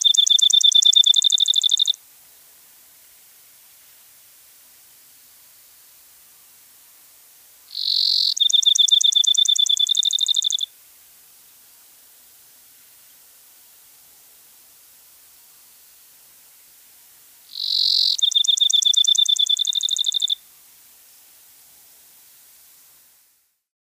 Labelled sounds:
Brewer's Sparrow (Spizella breweri)
- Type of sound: song